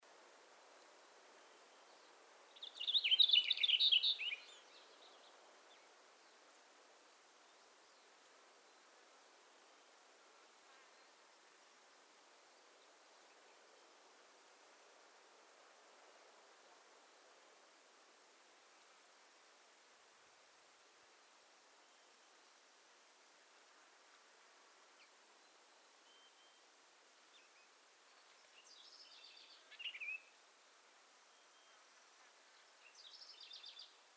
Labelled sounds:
Cassin's Finch (Haemorhous cassinii)
- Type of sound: call, song
- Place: Observatorio area, Sierra San Pedro Martir, Baja California, Mexico
- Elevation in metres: 2500
- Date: 2001-06-16 11:50
- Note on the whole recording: Bird No 2, 3rd cut